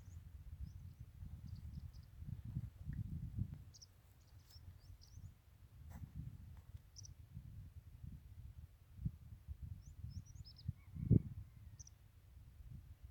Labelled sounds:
Horned Lark (Eremophila alpestris)